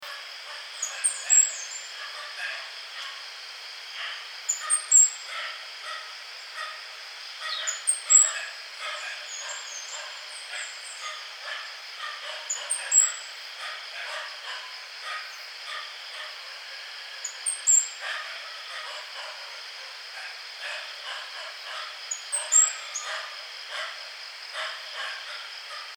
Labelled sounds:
Scarlet-headed Flowerpecker (Dicaeum trochileum)
- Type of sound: song
- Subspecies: stresemanni
- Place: Gunung Rinjani, above Senaru, Lombok, West Nusa Tenggara, Indonesia
- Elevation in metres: 650
- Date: 2012-11-15 05:51
- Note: Although not seen I am confident this was a flowerpecker, and the only one likely is this species